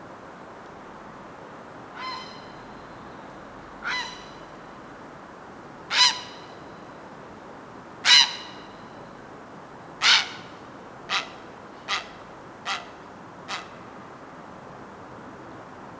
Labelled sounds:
Grey Heron (Ardea cinerea)
- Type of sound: nocturnal flight call
- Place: Savigny-sur-Orge, Essonne, Île-de-France, France
- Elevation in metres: 50
- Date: 2019-05-31 00:01